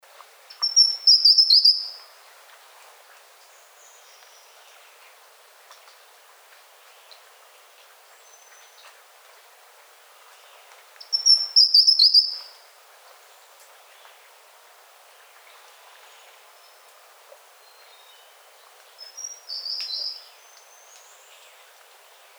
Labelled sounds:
Taiwan Cupwing (Pnoepyga formosana)
- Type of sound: song
- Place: Blue Gate Trail, nr Renai Township, Nantou County, Taiwan
- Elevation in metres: 2200
- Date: 2014-05-07 14:52